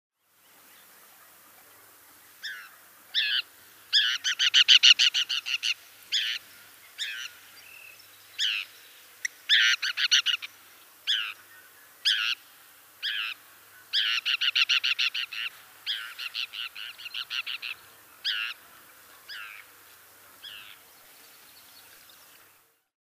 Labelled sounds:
Forster's Tern (Sterna forsteri)
- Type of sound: flight call
- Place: Cheyenne Bottoms, Barton County, Kansas, United States
- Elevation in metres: 550
- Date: 2015-05-24 14:13
- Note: distant, over marsh, ID'd by call